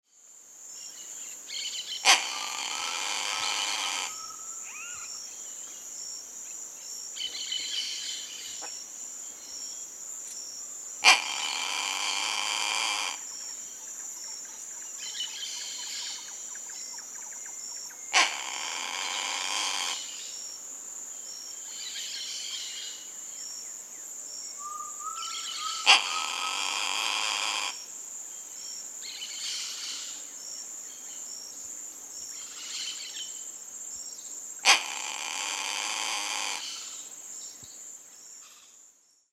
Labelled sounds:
Black-collared Hawk (Busarellus nigricollis)
- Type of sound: song
- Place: Estancia Caparu, Santa Cruz, Bolivia
- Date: 2006-11-02